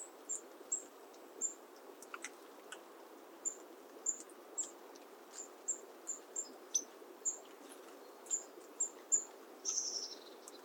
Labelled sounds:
Common Firecrest (Regulus ignicapilla)